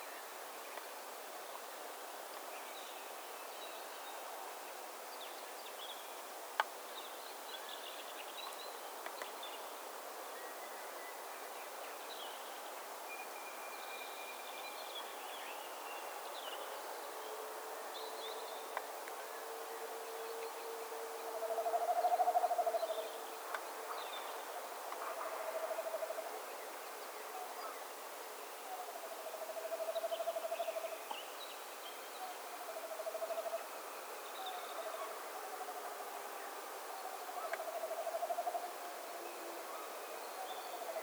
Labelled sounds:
Tawny Owl (Strix aluco)
- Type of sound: call